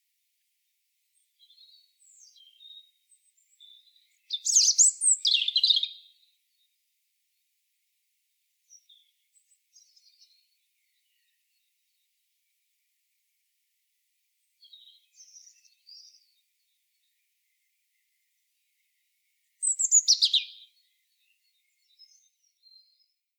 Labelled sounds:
European Robin (Erithacus rubecula)
- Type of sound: song